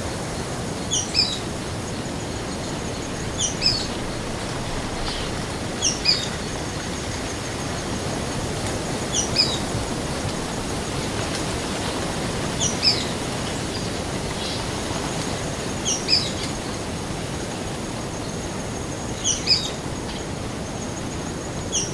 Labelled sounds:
Sooty-fronted Spinetail (Synallaxis frontalis)
- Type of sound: song